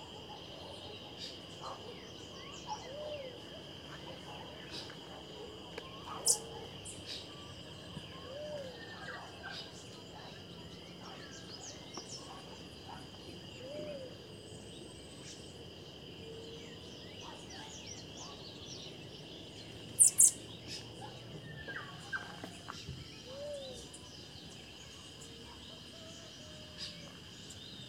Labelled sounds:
Yellow-tufted Dacnis (Dacnis egregia)